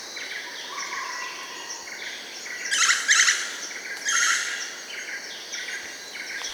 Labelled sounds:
Great Slaty Woodpecker (Mulleripicus pulverulentus)
- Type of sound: call, flight call
- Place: Cát Tiên National Park, Vietnam
- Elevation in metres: 130
- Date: 2018-03-22 07:30
- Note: One high up in trees, moving from one tree to another, inside primary forest